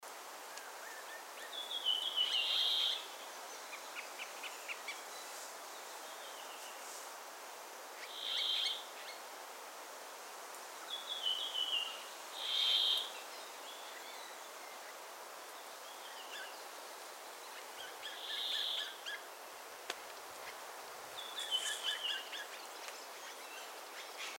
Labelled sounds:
Siberian Jay (Perisoreus infaustus)
- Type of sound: call
- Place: Sorsele Municipality, Västerbottens län, Sweden
- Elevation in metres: 420
- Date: 2014-06-20 11:30